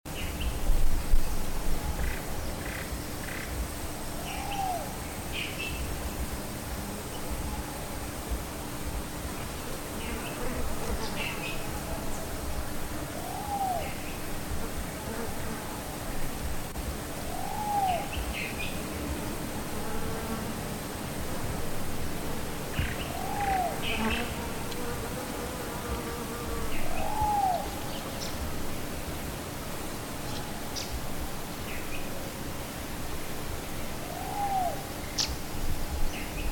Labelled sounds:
Ruddy Pigeon (Patagioenas subvinacea)
- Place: PNN Chiribiquete, cunaré- Amú, Colombia
- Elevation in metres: 350
- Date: 2001-01-02